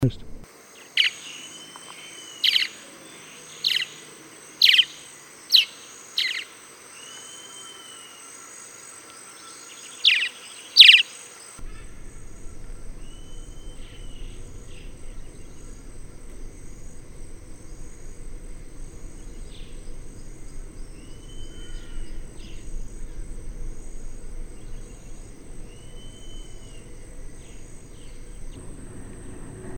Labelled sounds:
Grey-breasted Martin (Progne chalybea)
- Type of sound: flight call
- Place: Serra dos Carajás. Road to dam at iron mine, Brazil
- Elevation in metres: 550
- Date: 2005-10-23 17:16
- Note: open area beside reservoire in terra firme forest